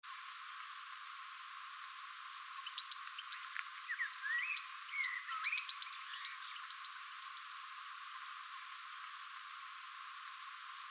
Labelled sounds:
European Goldfinch (Carduelis carduelis)
- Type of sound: call
- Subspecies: paropanisi
- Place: Zhualy District, Jambyl Province, Kazakhstan
- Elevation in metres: 2100
- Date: 2014-05-14 05:00